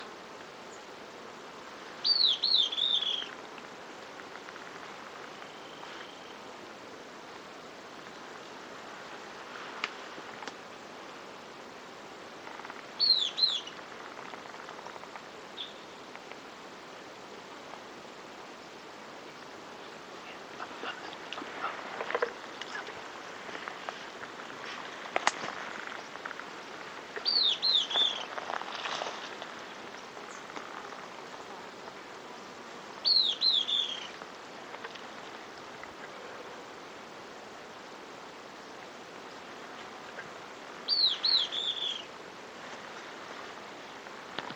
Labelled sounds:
Grey-breasted Flycatcher (Lathrotriccus griseipectus)
- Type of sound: song
- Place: Chota, Cajamarca, Peru
- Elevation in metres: 1200
- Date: 2013-08-07 09:30
- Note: In dense scrub/forest along the road